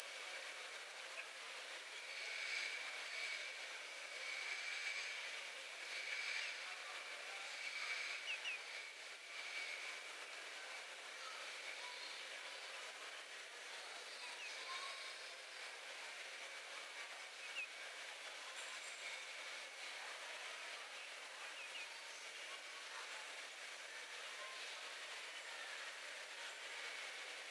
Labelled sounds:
Common Greenshank (Tringa nebularia)
- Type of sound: nocturnal flight call
- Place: Plaça Vila VNG - Catalunya, Spain
- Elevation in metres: 20
- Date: 2022-04-17 22:18